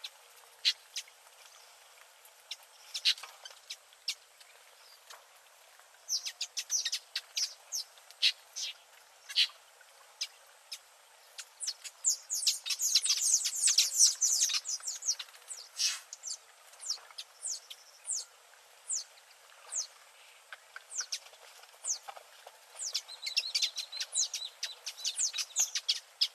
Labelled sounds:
Black-headed Weaver (Ploceus melanocephalus)